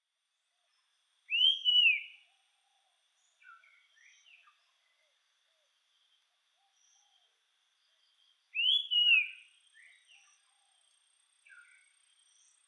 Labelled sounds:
Puff-throated Babbler (Pellorneum ruficeps)
- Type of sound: song
- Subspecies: ubonense
- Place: Phou Asa, Xe Pian, Champasak, Laos
- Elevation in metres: 220
- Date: 2020-10-09 06:30
- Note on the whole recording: Same bird as XC595424